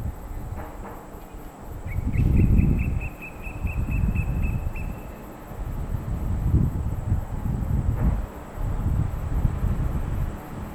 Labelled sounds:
Asian Koel (Eudynamys scolopaceus)
- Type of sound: flight call
- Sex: female
- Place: Thimbirigasyaya (near Colombo), Colombo, Western Province, Sri Lanka
- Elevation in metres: 10
- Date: 2020-04-13 22:00
- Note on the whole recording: Recorded overflying at night on Nocturnal flight call